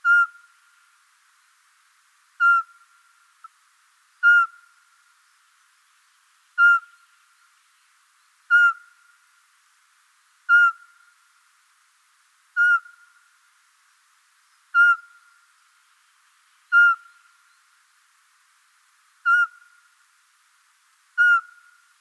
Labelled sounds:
Eurasian Pygmy Owl (Glaucidium passerinum)
- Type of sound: song